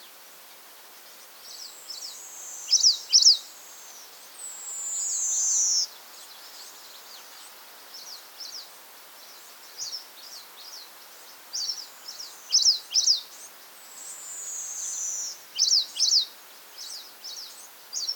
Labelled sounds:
Hume's Leaf Warbler (Phylloscopus humei)
- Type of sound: call